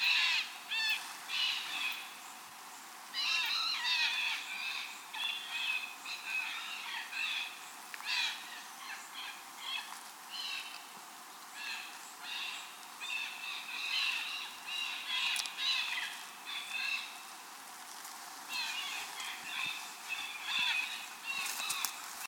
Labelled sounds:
Golden-plumed Parakeet (Leptosittaca branickii)
- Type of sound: call